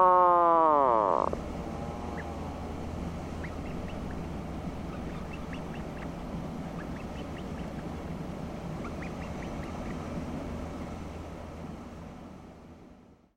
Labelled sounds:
Atlantic Puffin (Fratercula arctica)
- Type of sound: call